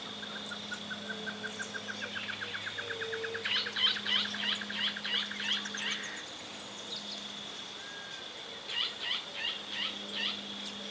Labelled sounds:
Pale-bellied Tyrant-Manakin (Neopelma pallescens)
- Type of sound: song
- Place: Taquaral de Goiás, Taquaral de Goiás, Goiás, Brazil
- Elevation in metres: 750
- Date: 2023-08-17 7:46